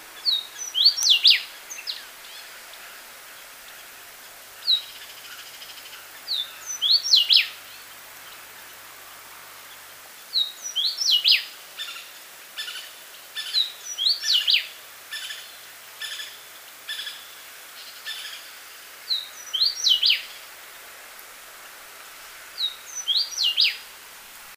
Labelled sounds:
Happy Wren (Pheugopedius felix)
- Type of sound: song